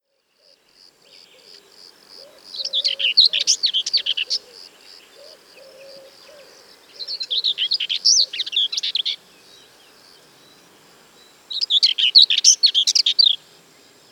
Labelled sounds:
Common Whitethroat (Curruca communis)
- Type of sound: song
- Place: Italy Valli Grandi, Verona, Veneto, Italy
- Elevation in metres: 0
- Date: 2012-06-02 13:30